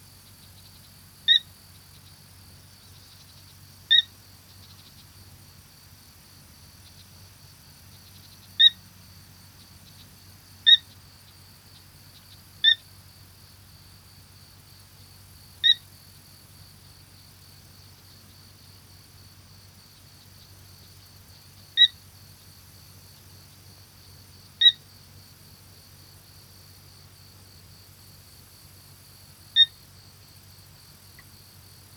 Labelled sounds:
Sora (Porzana carolina)
- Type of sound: call